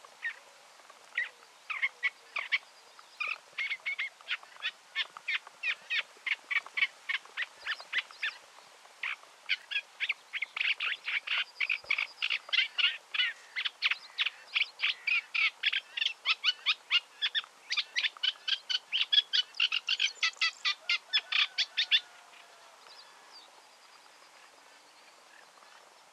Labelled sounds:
Eurasian Reed Warbler (Acrocephalus scirpaceus)
- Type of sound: song